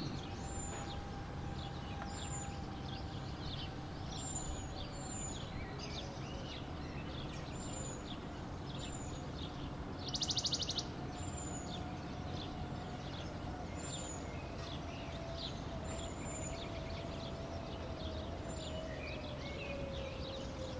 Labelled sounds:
Western Bonelli's Warbler (Phylloscopus bonelli)
- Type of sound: song